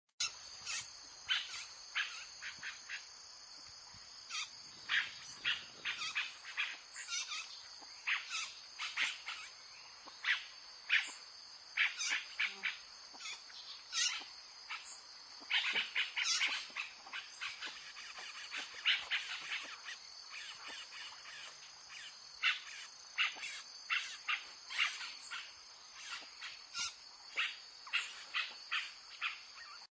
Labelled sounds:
Crimson-fronted Cardinal (Paroaria baeri)
- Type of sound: call
- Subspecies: baeri
- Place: Registro do Araguaia, Montes Claros de Goias, Goias, Brazil
- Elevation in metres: 270
- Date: 2007-07-09 09:30